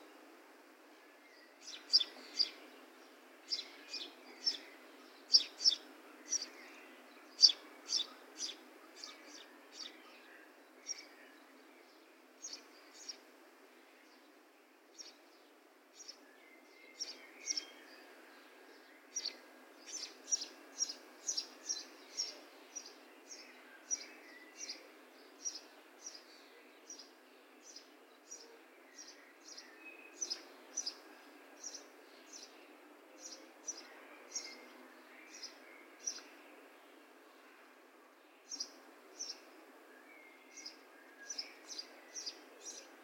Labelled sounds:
House Sparrow (Passer domesticus)